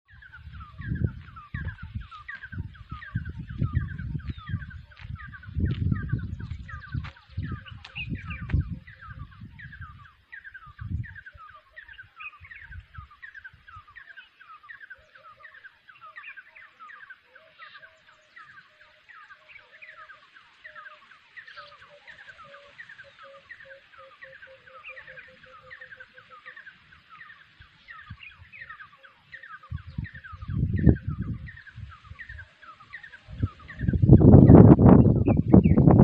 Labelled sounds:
Red-and-yellow Barbet (Trachyphonus erythrocephalus)
- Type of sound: duet
- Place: Mandegee farm, oloitoktok, Kenya
- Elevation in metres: 1500
- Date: 2021-01-06 8:42